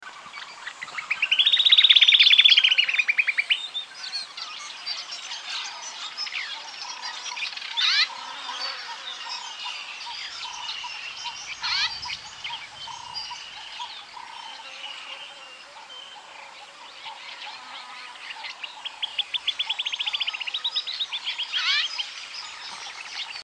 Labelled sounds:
Banded Parisoma (Curruca boehmi)
- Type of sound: duet, song
- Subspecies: boehmi
- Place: Tarangire National Park, Tanzania
- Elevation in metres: 1200
- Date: 2017-10-29 10:41
- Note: [thanks to James Bradley for confirming the ID]